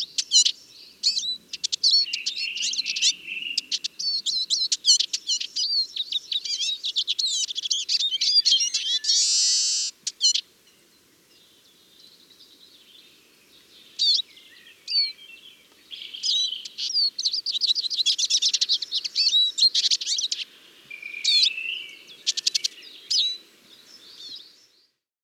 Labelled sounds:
Eurasian Siskin (Spinus spinus)
- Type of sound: song